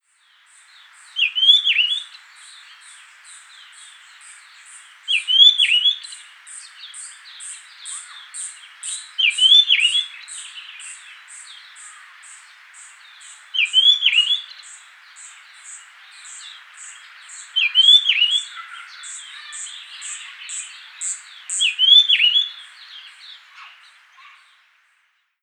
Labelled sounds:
Olive Thrush (Turdus olivaceus)
- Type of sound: song
- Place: Cape Town, Cape Town, Western Cape, South Africa
- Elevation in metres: 140
- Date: 2015-10-21 16:00